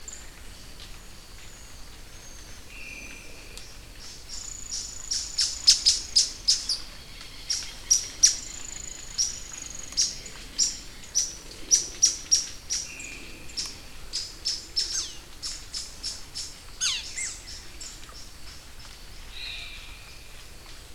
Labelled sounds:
Saw-billed Hermit (Ramphodon naevius)
- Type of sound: call
- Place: Ubatuba - Folha Seca road, Sao Paulo, Brazil
- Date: 2004-07-23 09:45
- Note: ID certainty 80%. (Archiv. tape 322 side A track 17 seq. A)